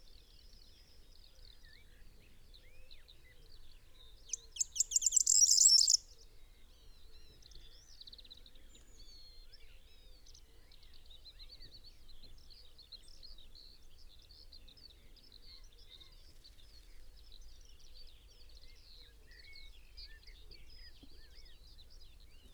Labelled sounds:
Corn Bunting (Emberiza calandra)
- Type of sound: song